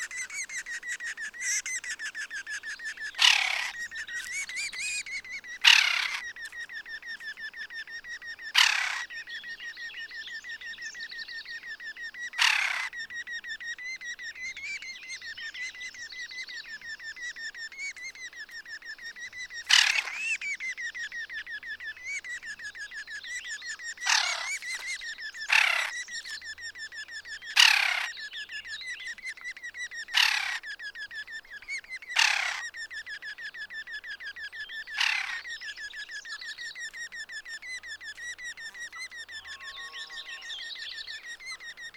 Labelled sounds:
Williamson's Sapsucker (Sphyrapicus thyroideus)